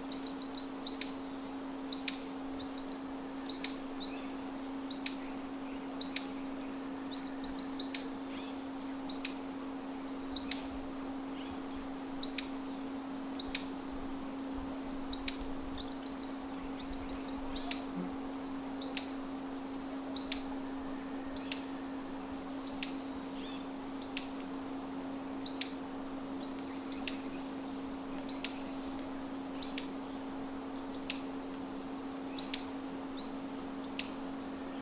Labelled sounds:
Rough-legged Tyrannulet (Phyllomyias burmeisteri)
- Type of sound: call